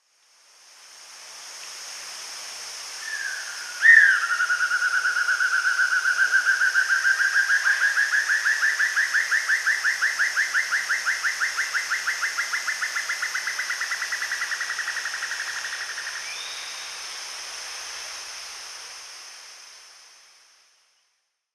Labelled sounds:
Banded Broadbill (Eurylaimus javanicus)
- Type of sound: song
- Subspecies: javanicus
- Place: Gunung Halimun NP, West Java, Indonesia
- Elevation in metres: 1300
- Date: 2015-02-11 09:00